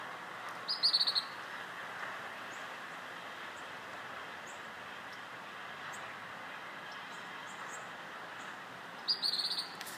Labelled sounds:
Tropical Kingbird (Tyrannus melancholicus)
- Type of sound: song
- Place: Gran Parque San Nicolas, Mexico
- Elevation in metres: 500
- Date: 2017-03-24 09:00